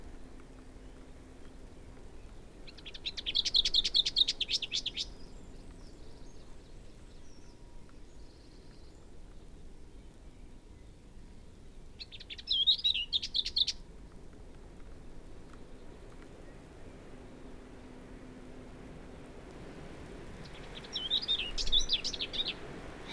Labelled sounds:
Lesser Whitethroat (Curruca curruca)
- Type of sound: song
- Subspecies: curruca
- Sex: male
- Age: adult
- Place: Ryedale District, (near Helperthorpe), North Yorkshire, England, United Kingdom
- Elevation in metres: 90
- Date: 2021-05-09 05:58
- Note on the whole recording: Lesser whitethroat song ... dpa 4060s in parabolic to MixPre3 ... not edited ... background noise ... rain on back of parabolic